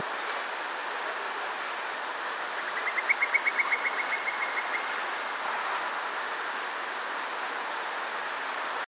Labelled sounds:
Common Cuckoo (Cuculus canorus)
- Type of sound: nocturnal flight call
- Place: Solsonès (near Solsona), Lleida, Catalunya, Spain
- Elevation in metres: 700
- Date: 2021-04-21 21:30